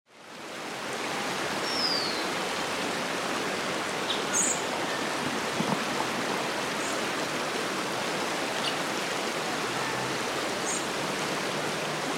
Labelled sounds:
Plumbeous-backed Thrush (Turdus reevei)
- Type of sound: call
- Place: Hoya de Loja - Área Urbana, Ecuador
- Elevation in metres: 2100
- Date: 2015-08-27 10:30
- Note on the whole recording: Recorded in Jipiro Park, north of the city. This are the first records of this species in the Loja city, I saw six birds